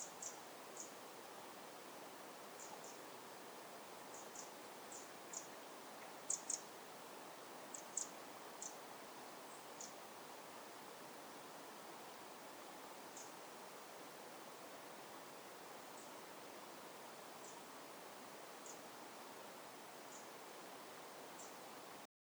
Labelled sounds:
Eurasian Wren (Troglodytes troglodytes)
- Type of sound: call